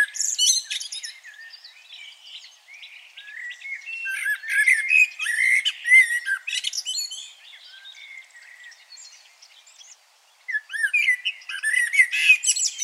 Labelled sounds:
Common Blackbird (Turdus merula)
- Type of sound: song